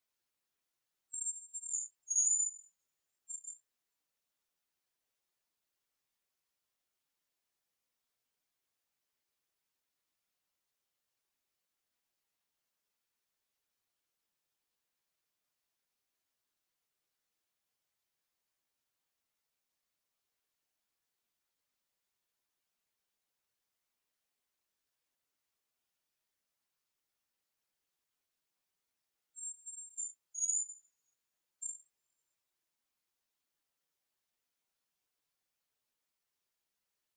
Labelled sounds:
Hazel Grouse (Tetrastes bonasia)
- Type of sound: song full